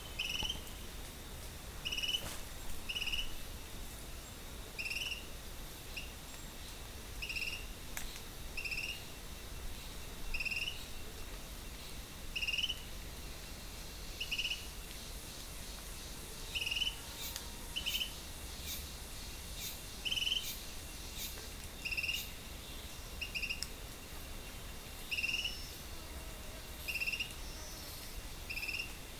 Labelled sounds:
Eared Pygmy Tyrant (Myiornis auricularis)
- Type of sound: call, song
- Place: Fazenda São Miguel, Itajá, Goiás, Brazil
- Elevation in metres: 550
- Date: 2023-10-20 11:17